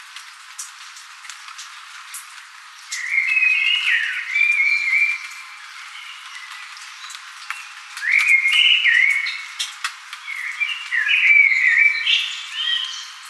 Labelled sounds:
Common Blackbird (Turdus merula)
- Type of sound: song